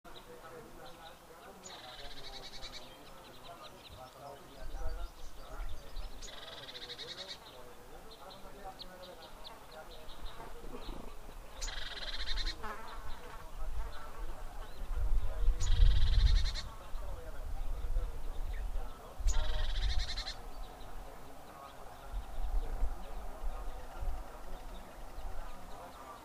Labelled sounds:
Eurasian Blue Tit (Cyanistes caeruleus)
- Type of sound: call
- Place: refugio de la serpiente, estepa, Sevilla, Andalucía, Spain
- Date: 2015-01-10